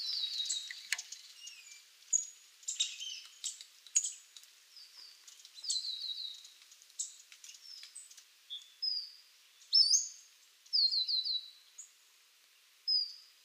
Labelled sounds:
Pacific-slope Flycatcher (Empidonax difficilis)
- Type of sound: call